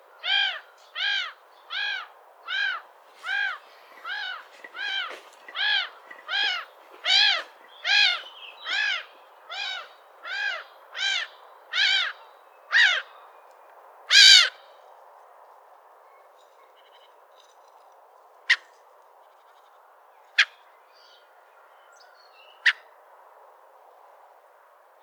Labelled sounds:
Black-headed Gull (Chroicocephalus ridibundus)
- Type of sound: call
- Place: Orbetello lagoon, Orbetello, Italy
- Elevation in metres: 0
- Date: 2015-03-22 13:00